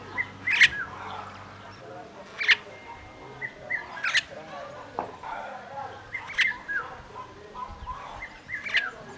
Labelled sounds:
Rüppell's Starling (Lamprotornis purpuroptera)
- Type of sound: call
- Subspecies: purpuroptera
- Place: Lake Baringo, Kenya
- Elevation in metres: 970
- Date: 2023-07-09 14:30